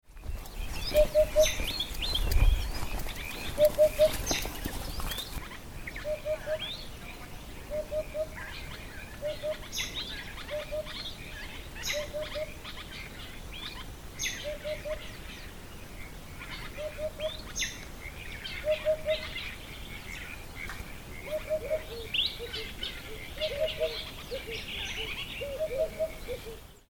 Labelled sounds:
African Hoopoe (Upupa africana)
- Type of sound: song
- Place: Inhaca island, Mozambique
- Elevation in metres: 10
- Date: 2010-08-08 06:45